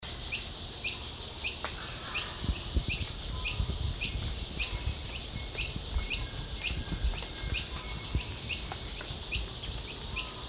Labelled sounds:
Long-billed Hermit (Phaethornis longirostris)
- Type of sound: song
- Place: La Selva Biological Station, Sarapiqui, Heredia, Costa Rica
- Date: 2010-05-21 7:02